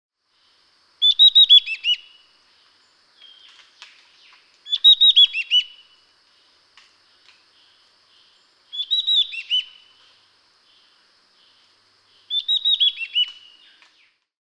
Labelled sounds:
Mountain Wren-Babbler (Gypsophila crassa)
- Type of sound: song
- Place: Mount Kinabalu lower slopes, Bukit Ular trail, Sabah, Borneo, Malaysia
- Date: 2017-02-05 11:00